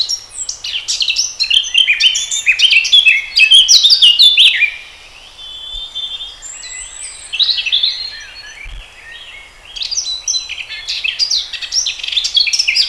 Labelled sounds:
Eurasian Blackcap (Sylvia atricapilla)
- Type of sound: song